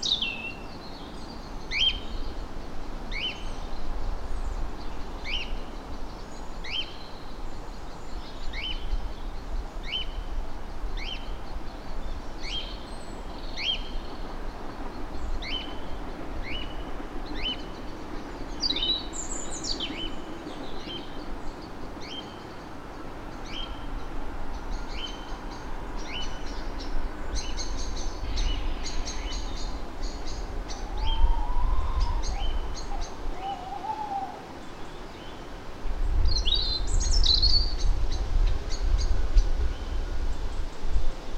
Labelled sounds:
Cockatiel (Nymphicus hollandicus)
- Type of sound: flight call